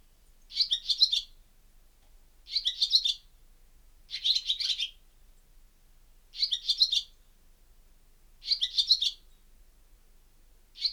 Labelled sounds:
Barn Swallow (Hirundo rustica)
- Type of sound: song
- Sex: male
- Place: Ryedale District (near Helperthorpe), North Yorkshire, England, United Kingdom
- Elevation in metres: 80
- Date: 2011-08-03 05:05
- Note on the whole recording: Swallow in song ... not filtered ... binaural dummy head